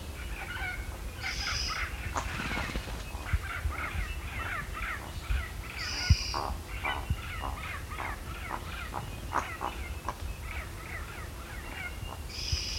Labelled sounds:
White-throated Toucanet (Aulacorhynchus albivitta)
- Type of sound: song